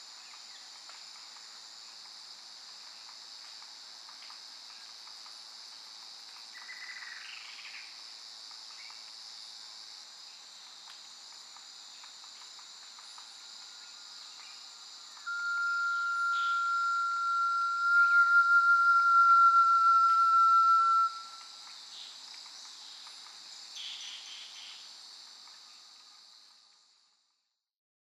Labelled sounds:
Brazilian Tinamou (Crypturellus strigulosus)
- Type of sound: song